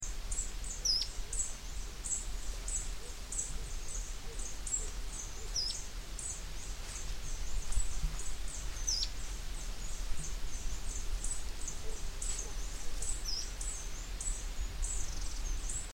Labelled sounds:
Grey-bellied Spinetail (Synallaxis cinerascens)
- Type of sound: call
- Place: Gleba maior Reserva Biológica Estadual do Sassafrás, Doutor Pedrinho, Santa Catarina, Brazil
- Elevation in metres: 920
- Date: 2008-07-24